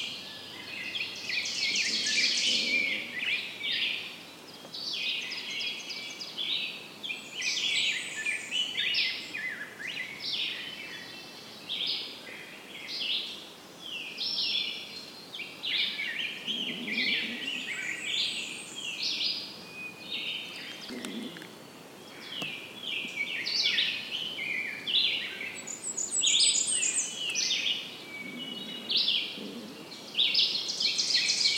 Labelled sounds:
Rose-breasted Grosbeak (Pheucticus ludovicianus)
- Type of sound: song